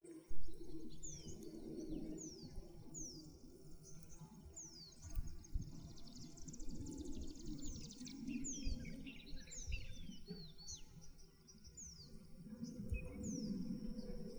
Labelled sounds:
Chinese Penduline Tit (Remiz consobrinus)
- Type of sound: song
- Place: Shanghai, Shanghai, China
- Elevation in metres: 0
- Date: 2023-05-04 06:54